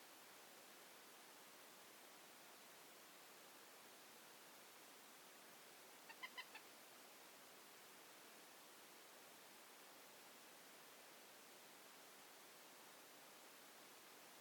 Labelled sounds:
Common Moorhen (Gallinula chloropus)
- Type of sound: nocturnal flight call
- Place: Great Britain (near Mulbarton), Norfolk, England, United Kingdom
- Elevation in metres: 40
- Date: 2021-10-02 03:30